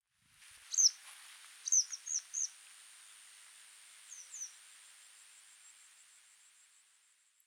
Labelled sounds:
Eastern Yellow Wagtail (Motacilla tschutschensis)
- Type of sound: flight call
- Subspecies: macronyx
- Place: Pha Pong, Bolikhamsai, Laos
- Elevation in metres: 150
- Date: 2022-01-24 09:00